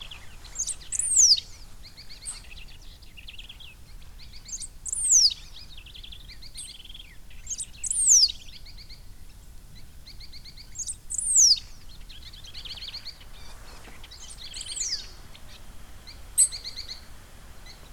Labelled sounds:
Pampa Finch (Embernagra platensis)
- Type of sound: song
- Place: Aparados da Serra, Rio Grande do Sul, Brazil
- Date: 2005-08-06 08:30
- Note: ID certainty 100%. (Archiv. tape 381 side B track 1 seq. B)